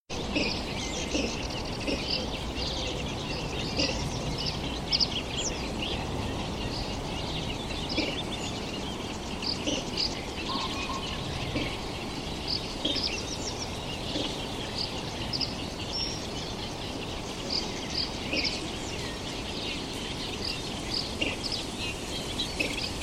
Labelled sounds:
Water Rail (Rallus aquaticus)
- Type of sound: alarm call, begging call, song
- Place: Hummelstaviken, Trögden, Uppland, Sweden
- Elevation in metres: 0
- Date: 2017-05-20 07:00
- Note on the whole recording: Water rail double keck call particularly loud at 00:28.5-00:36. Pig scream call (sharming) 02:06.5. Moaning call 02:13.4. High-pitched presumed juvenile call 01:02.5, 02:09 (compare XC215168;00:12) A water rail was seen briefly at the edge of the reeds, but I cannot attribute all the calls to the bird that was seen. Recorded at the same site as XC431601